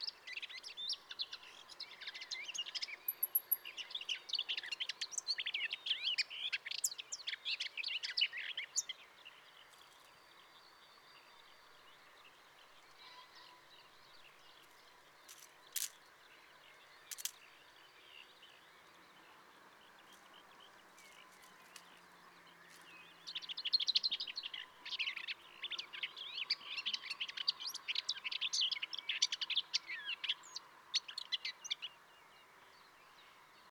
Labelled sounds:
Lesser Whitethroat (Curruca curruca)
- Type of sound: song